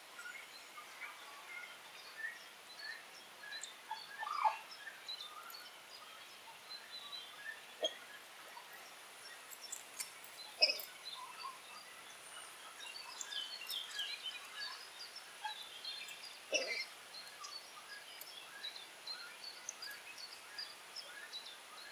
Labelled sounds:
Water Rail (Rallus aquaticus)
- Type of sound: call